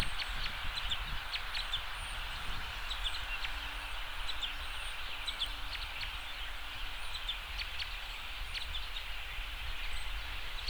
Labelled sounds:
Red Crossbill (Loxia curvirostra)
- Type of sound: excitement call
- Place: Bryce Canyon City, Garfield County, Utah, United States
- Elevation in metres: 2400
- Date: 2024-04-15 08:05